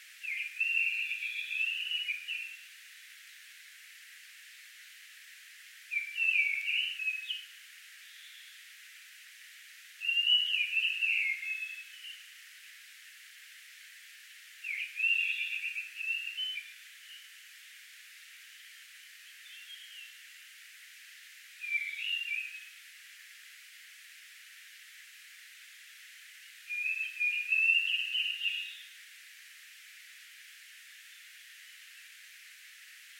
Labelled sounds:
Mistle Thrush (Turdus viscivorus)
- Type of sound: song